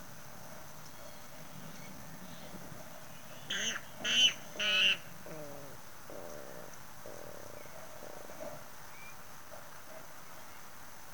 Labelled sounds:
Water Rail (Rallus aquaticus)
- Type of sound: call
- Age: adult
- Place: Coddstown, Wexford, County Wexford, Ireland
- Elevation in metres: 0
- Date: 2024-04-08 01:00